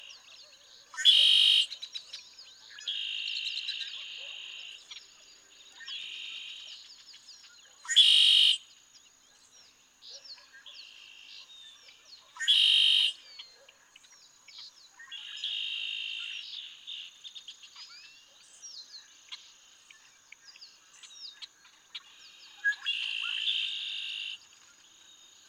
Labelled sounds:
Red-winged Blackbird (Agelaius phoeniceus)
- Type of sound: song
- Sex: male
- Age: adult
- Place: San Lorenzo Cacaotepec, San Lorenzo Cacaotepec, Oaxaca, Mexico
- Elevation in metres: 1600
- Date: 2021-06-20 07:30
- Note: wildtronics mono amplified TAScam DR05 at least 2 male responding each other